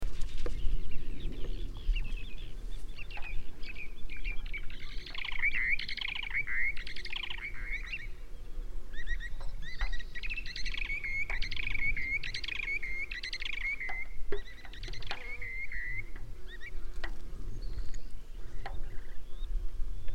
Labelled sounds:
Short-billed Dowitcher (Limnodromus griseus)
- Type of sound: song
- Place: Churchill, MB, Canada
- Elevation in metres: 5
- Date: 2010-06-20 9:26
- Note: Given from ground at breeding site